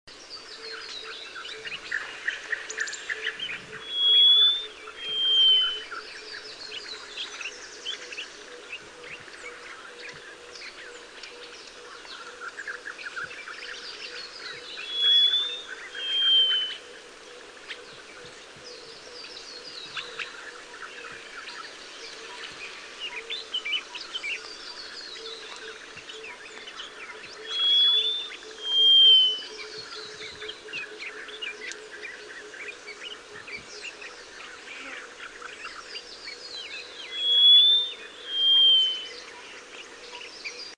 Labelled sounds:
Grey-headed Nigrita (Nigrita canicapillus)
- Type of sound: song
- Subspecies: emiliae
- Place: feeder road to Sushen Forest, Ghana
- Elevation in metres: 135
- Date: 2016-01-15 10:29